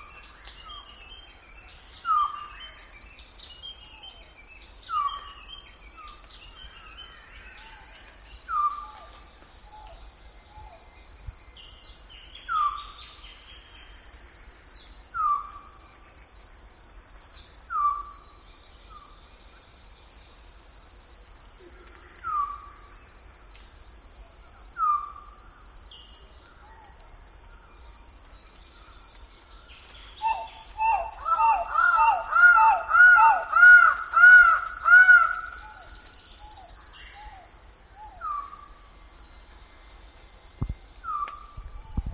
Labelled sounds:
Trumpet Manucode (Phonygammus keraudrenii)